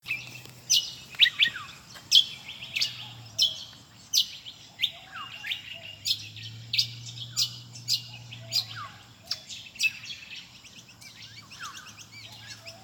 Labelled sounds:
Brown Honeyeater (Lichmera indistincta)
- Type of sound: dawn song
- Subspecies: indistincta
- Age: adult
- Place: Nightcliff, Darwin Municipality, Northern Territory, Australia
- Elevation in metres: 10
- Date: 2023-04-05 06:13
- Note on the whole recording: pre-dawn song